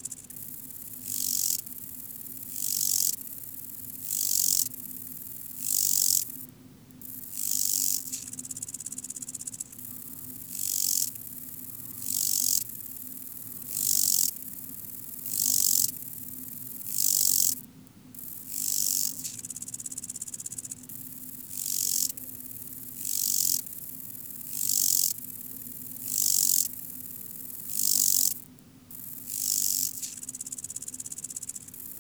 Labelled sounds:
Lesser Marsh Grasshopper (Chorthippus albomarginatus)
- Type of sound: courtship song